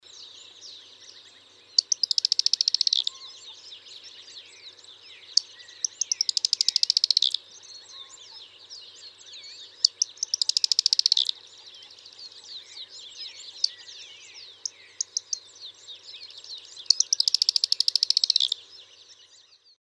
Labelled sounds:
Fork-tailed Flycatcher (Tyrannus savana)
- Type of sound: call, song
- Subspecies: savana
- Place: Cunha. Sítio Paraitinga, Brazil
- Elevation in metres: 780
- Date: 2002-12-31 05:23